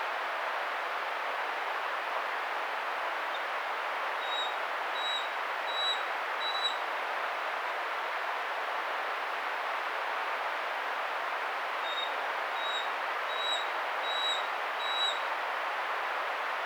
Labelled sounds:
Harris's Hawk (Parabuteo unicinctus)